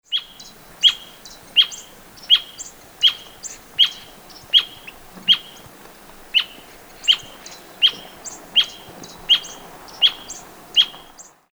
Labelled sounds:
Brasilia Tapaculo (Scytalopus novacapitalis)
- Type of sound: canto
- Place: PARNA da Canastra - Parte alta, Sao Roque de Minas-MG, Minas Gerais, Brazil
- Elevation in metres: 1400
- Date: 2017-07-21 17:45
- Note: habitat:Cerrado de altitude; recorder:Sony PCM-M10; microphone:Sennheiser ME-066; volume setting:6.; weather:Ensolarado